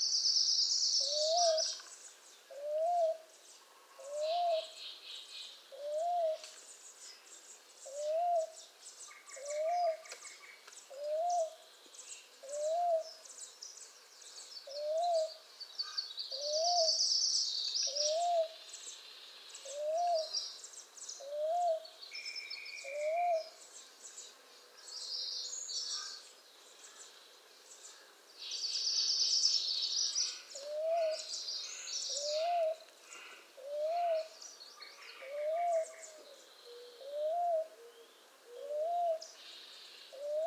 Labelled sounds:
Common Ground Dove (Columbina passerina)
- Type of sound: song